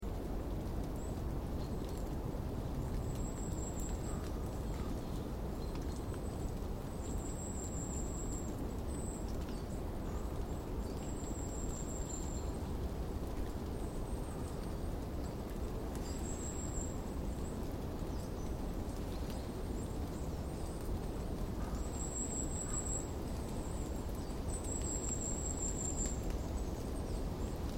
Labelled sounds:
Common Firecrest (Regulus ignicapilla)
- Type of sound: call
- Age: adult
- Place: Vaulnaveys-le-Haut, Isère, Auvergne-Rhône-Alpes, France
- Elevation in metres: 1600
- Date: 2019-10-21 16:30